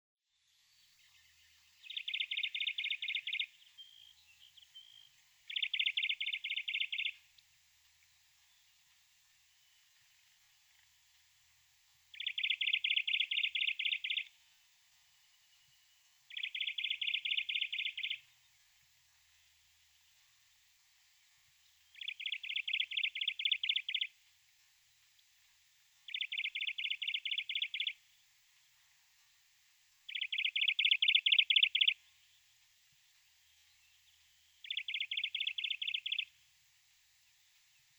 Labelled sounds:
Juniper Titmouse (Baeolophus ridgwayi)
- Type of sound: song
- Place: Little Firehole Road, Flaming Gorge NRA, Wyoming, United States
- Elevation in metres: 2100
- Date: 2013-05-17 09:31